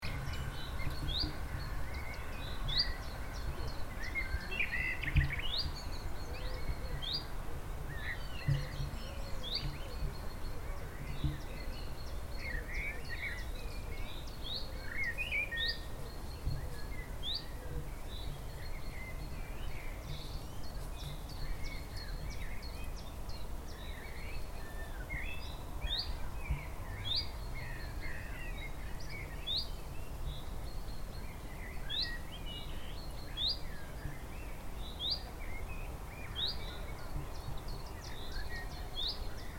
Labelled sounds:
Common Chiffchaff (Phylloscopus collybita)
- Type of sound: song
- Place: Göttingen, Niedersachsen, Germany
- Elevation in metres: 200
- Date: 2019-04-25 16:30
- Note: Male seen and heard on a tree near the trail. Recording distance was 15 meters